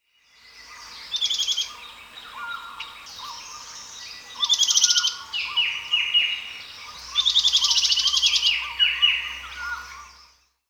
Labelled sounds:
Yunnan Fulvetta (Alcippe fratercula)
- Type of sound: call
- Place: Upper Border Police Checkpoint, Doi Lang, Thailand
- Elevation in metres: 2000
- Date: 2016-03-05 08:30